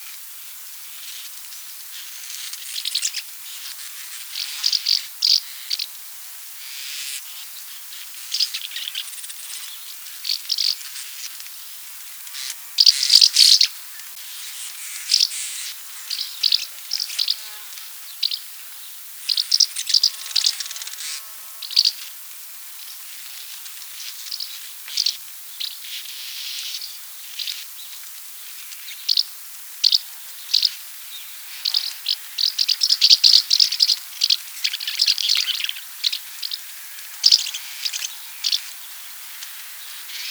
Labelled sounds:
Common House Martin (Delichon urbicum)